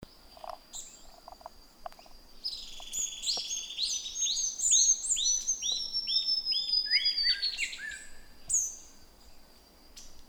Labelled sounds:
Lesser Woodcreeper (Xiphorhynchus fuscus)
- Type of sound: song
- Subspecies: fuscus
- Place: Monte Alegre, Telêmaco Borba, Paraná, Brazil
- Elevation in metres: 850
- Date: 2013-02-25 06:30
- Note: FNJV 29976 - Casa da Floresta